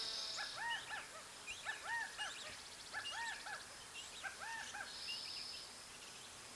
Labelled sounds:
California Quail (Callipepla californica)
- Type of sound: song
- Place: Oliver, Okanagan-Similkameen, British Columbia, Canada
- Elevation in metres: 550
- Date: 2022-07-20 08:45